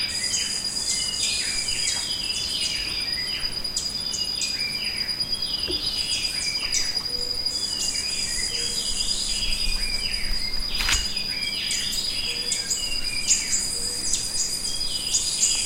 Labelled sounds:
Speckle-breasted Wren (Pheugopedius sclateri)